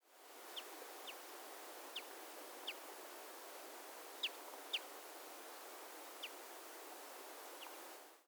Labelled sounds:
Common Chaffinch (Fringilla coelebs)
- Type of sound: flight call
- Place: Gäfner Höhe, Laterns, Vorarlberg, Austria
- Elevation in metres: 1800
- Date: 2021-10-20 12:35